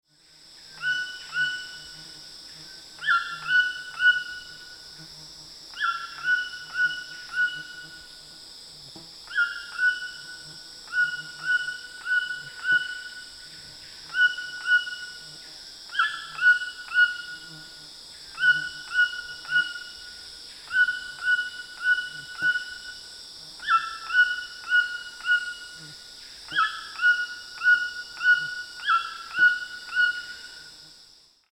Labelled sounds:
White-throated Toucan (Ramphastos tucanus)
- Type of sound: song?
- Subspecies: tucanus
- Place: Reserve Naturelle des Nouragues, saut Parare, French Guiana
- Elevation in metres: 60
- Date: 2009-11-05